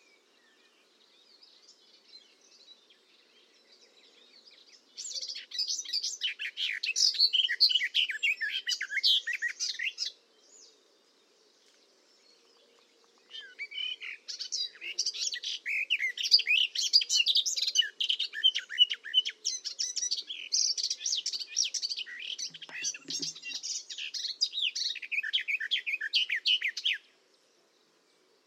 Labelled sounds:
Garden Warbler (Sylvia borin)
- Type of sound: song